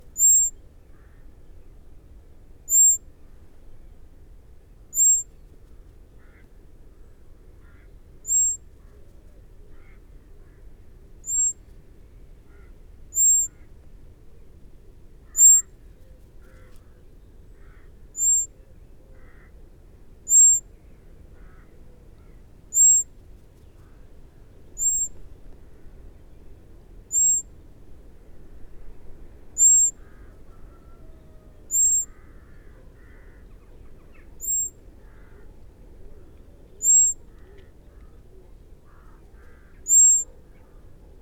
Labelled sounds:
Common Blackbird (Turdus merula)
- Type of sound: call
- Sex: male
- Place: Ryedale District (near Helperthorpe), North Yorkshire, England, United Kingdom
- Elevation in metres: 80
- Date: 2016-01-24 08:00
- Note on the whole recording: Blackbird call ... not filtered ... parabolic ... male ... high pitched call